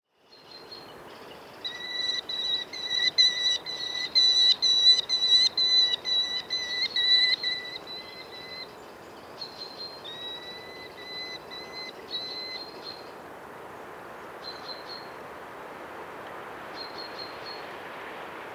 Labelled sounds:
Merlin (Falco columbarius)
- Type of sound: call
- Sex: female
- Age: adult
- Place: Kielder Forest, Northumberland, England, United Kingdom
- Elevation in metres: 200
- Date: 1988-04-17 09:00
- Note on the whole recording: calling to nearby male ?distant beg. loud wind in trees. under licence